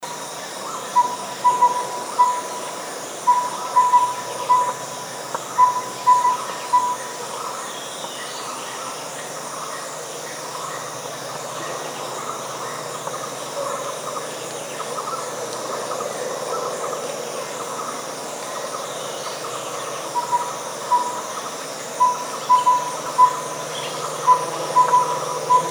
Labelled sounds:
Collared Owlet (Taenioptynx brodiei)
- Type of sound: song
- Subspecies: brodiei
- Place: east of Ho Tuyen Lam Lake, Dalat Plateau, Lam Ha District, Lâm Đồng, Vietnam
- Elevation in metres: 1500
- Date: 2014-03-04 08:19